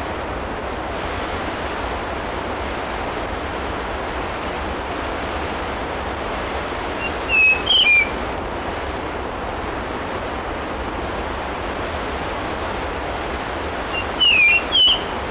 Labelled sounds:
Olive-flanked Ground Robin (Cossypha anomala)
- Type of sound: song